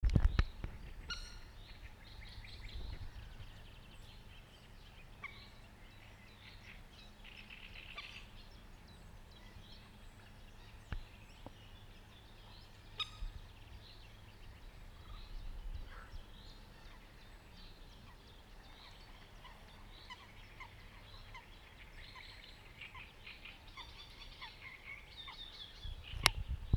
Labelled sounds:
Common Moorhen (Gallinula chloropus)
- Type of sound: alarm call
- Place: Gmina Milicz (near Ruda Sułowska), milicki, Województwo dolnośląskie, Poland
- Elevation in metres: 100
- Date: 2019-06-15 17:00